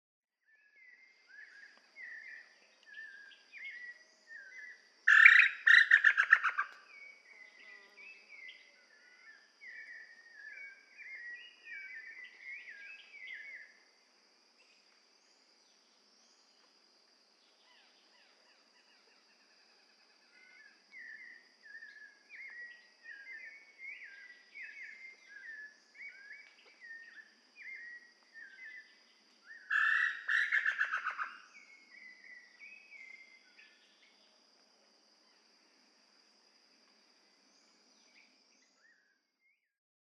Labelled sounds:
Tataupa Tinamou (Crypturellus tataupa)
- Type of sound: song
- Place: Fazenda montes claros, Sao Jose dos Campos, state of Sao Paulo, Brazil
- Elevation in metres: 700
- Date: 2014-01-04 09:00